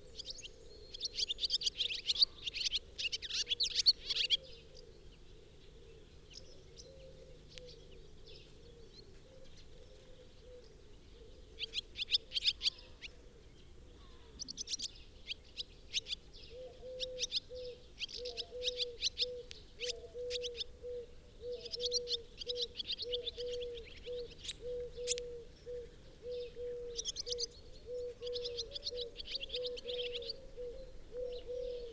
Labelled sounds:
Barn Swallow (Hirundo rustica)
- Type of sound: song